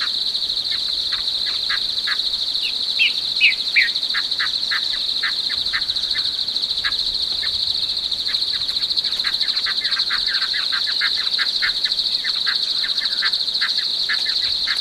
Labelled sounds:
Tanzanian Illadopsis (Illadopsis distans)